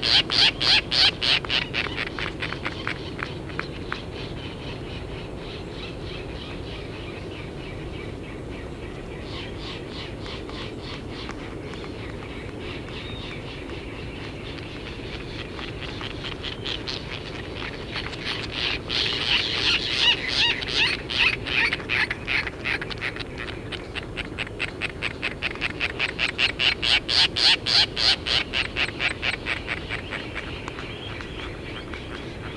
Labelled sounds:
White Tern (Gygis alba)
- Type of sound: call